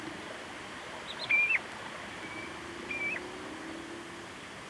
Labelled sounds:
Common Ringed Plover (Charadrius hiaticula)
- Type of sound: call, flight call
- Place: Hyères, Var, Provence-Alpes-Côte d'Azur, France
- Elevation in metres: 0
- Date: 2017-08-23 19:00